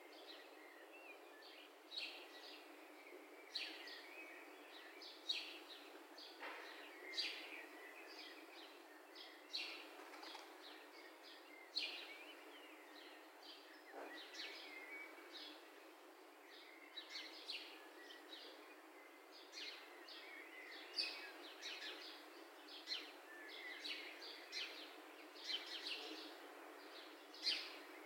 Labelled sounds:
House Sparrow (Passer domesticus)